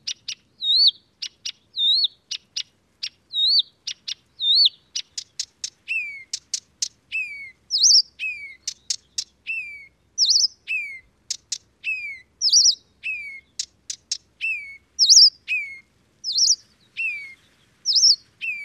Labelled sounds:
Blyth's Reed Warbler (Acrocephalus dumetorum)
- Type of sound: song